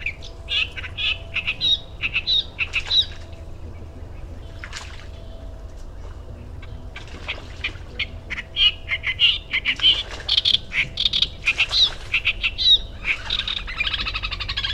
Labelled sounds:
Clamorous Reed Warbler (Acrocephalus stentoreus)
- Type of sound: song